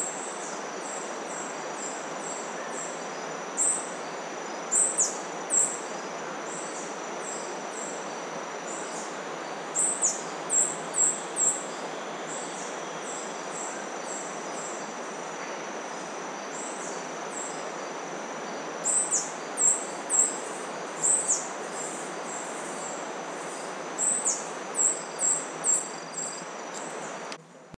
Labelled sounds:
White-chinned Sapphire (Chlorestes cyanus)
- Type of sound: song